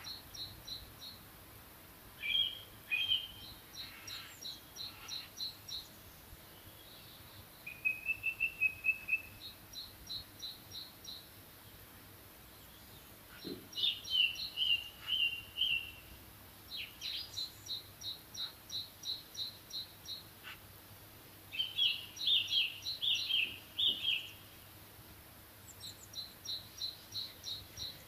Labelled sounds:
Song Thrush (Turdus philomelos)
- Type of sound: subsong